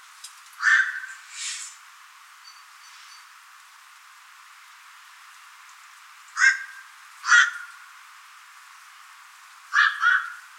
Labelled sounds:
Black-crowned Night Heron (Nycticorax nycticorax)